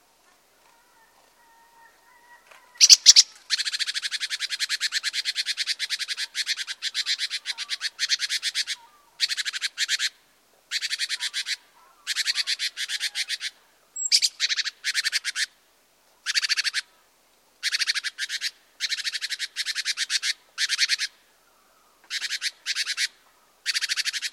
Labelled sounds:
Great Tit (Parus major)
- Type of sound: alarm call, call
- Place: Straumsbukta SNI, Norway
- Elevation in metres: 10
- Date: 2013-03-17 05:30
- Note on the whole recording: Red fox passing